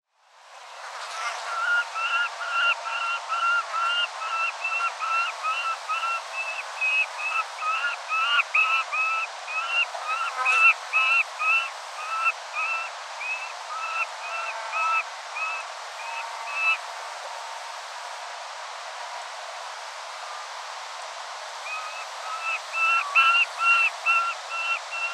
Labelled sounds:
Black Falcon (Falco subniger)
- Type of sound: call
- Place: 'Chat Alley', Euabalong, New South Wales, Australia
- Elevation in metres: 160
- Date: 2020-10-06 13:30
- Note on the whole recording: Black Falcon calling while harassing two Black Kites which seem to be making the softer squealing notes